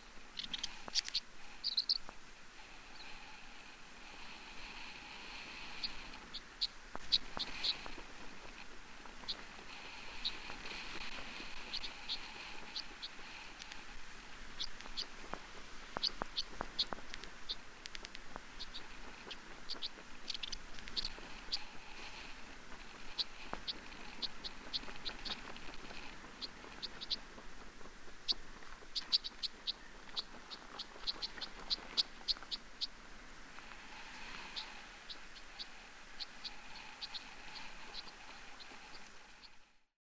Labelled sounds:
White-backed Swallow (Cheramoeca leucosterna)
- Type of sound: call
- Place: Birdsville track, South Australia, Australia
- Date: 2023-10-25 10:00